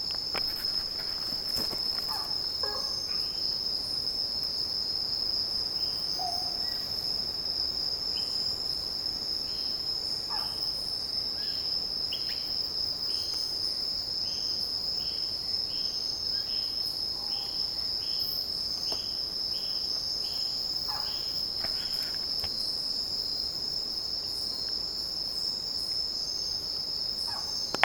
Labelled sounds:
Philippine Frogmouth (Batrachostomus septimus)
- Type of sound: call
- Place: Sibaliw Research Station Panay, Philippines
- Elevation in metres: 700
- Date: 2018-04-19 19:00
- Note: This appeared to be a juvenile